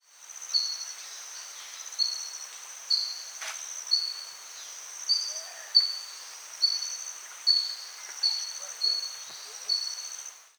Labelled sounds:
Sakhalin Leaf Warbler (Phylloscopus borealoides)
- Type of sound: call
- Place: Kuala Selangor Nature Park (near Kuala Selangor), Selangor, Malaysia
- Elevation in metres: 10
- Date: 2019-12-22 18:00